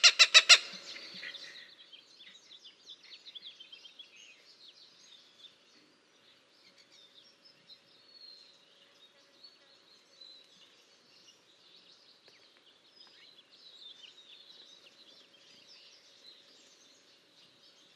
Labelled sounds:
Cooper's Hawk (Accipiter cooperii)
- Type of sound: call